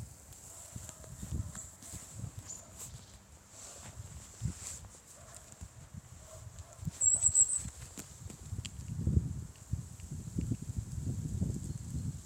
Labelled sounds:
Common Firecrest (Regulus ignicapilla)
- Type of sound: call